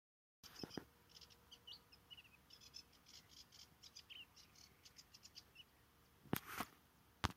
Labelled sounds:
Eurasian Reed Warbler (Acrocephalus scirpaceus)
- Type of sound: song
- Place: Castiglion Fiorentino, Province of Arezzo, Tuscany, Italy
- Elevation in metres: 260
- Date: 2023-04-12 15:00